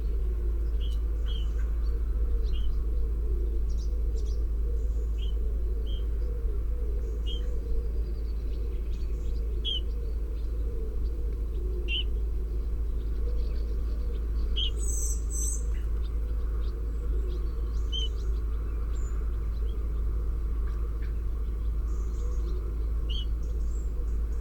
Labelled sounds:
Eurasian Bullfinch (Pyrrhula pyrrhula)
- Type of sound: call